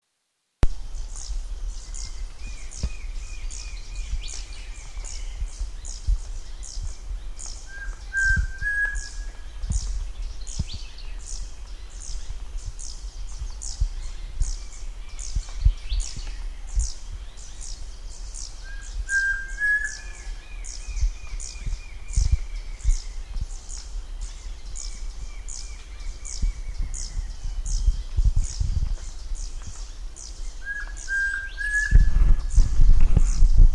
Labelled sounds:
Rusty-tinged Antpitta (Grallaria przewalskii)
- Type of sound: song
- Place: Peroles, La Esperanza, Yambrasbamba district, Amazonas, Peru
- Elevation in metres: 1800
- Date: 2008-08-20